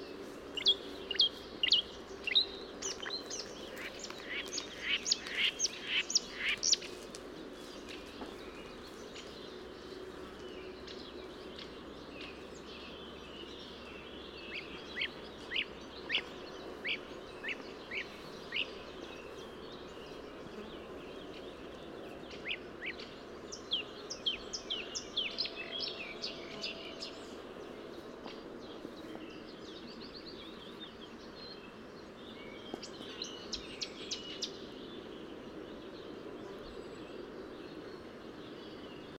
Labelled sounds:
Marsh Warbler (Acrocephalus palustris)
- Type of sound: song